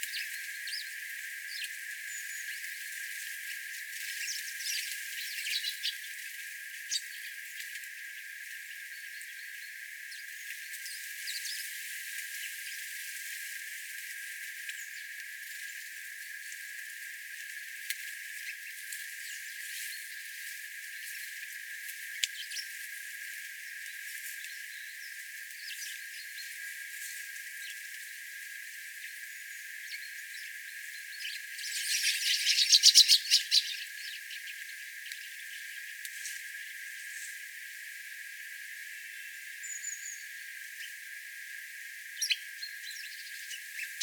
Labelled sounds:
Eurasian Tree Sparrow (Passer montanus)